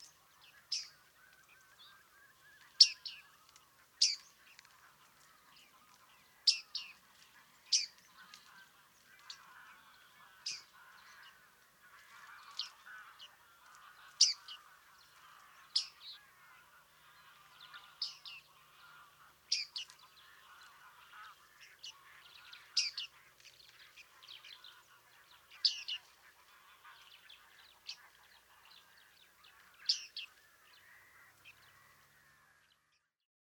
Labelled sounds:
Bearded Reedling (Panurus biarmicus)
- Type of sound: call